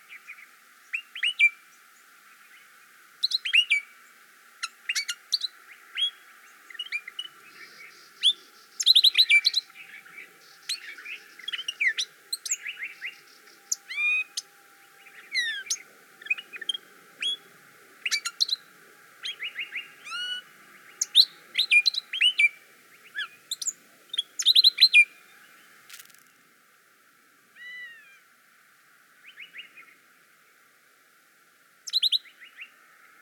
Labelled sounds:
Arabian Golden-winged Grosbeak (Rhynchostruthus percivali)
- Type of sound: song
- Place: Al Bahah, Al Mandaq, Al Bahah Province, Saudi Arabia
- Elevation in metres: 2100
- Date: 2021-11-29 10:40